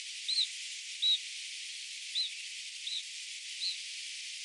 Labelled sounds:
Common Swift (Apus apus)
- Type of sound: call, flight call
- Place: Ixelles Couronne, Bruxelles, Belgium
- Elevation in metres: 80
- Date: 2023-07-18 22:30
- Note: Could this be a less known kind of call of the Common Swift, Apus apus ?